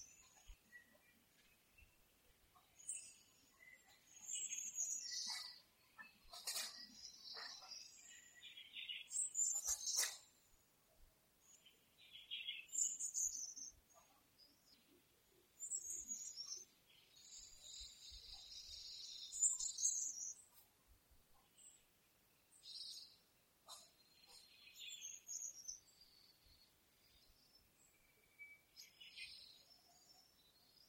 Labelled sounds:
Snowy-browed Flycatcher (Ficedula hyperythra)
- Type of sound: song